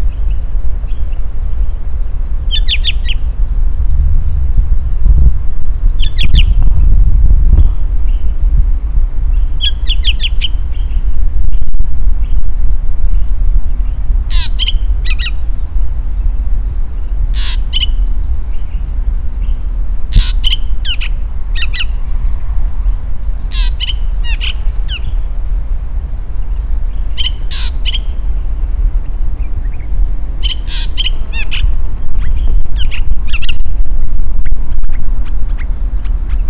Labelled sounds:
Fork-tailed Drongo (Dicrurus adsimilis)
- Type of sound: call
- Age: adult
- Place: Kruger Park (near Skukuza), Ehlanzeni, Mpumalanga, South Africa
- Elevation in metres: 280
- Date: 2024-03-26 08:00